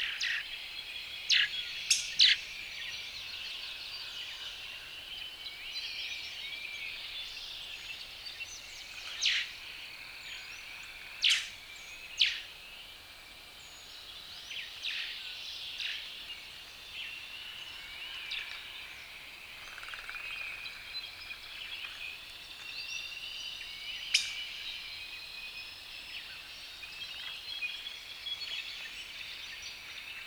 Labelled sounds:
Sinaloa Martin (Progne sinaloae)
- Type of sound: call